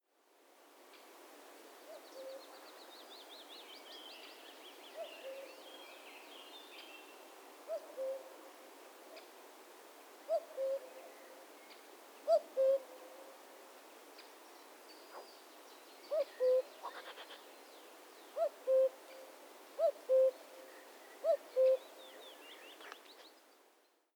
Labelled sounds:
Common Cuckoo (Cuculus canorus)
- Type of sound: song
- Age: adult
- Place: ROD Browarnik (near Tychy), Tychy, śląskie, Poland
- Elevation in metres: 260
- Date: 2020-05-22 19:20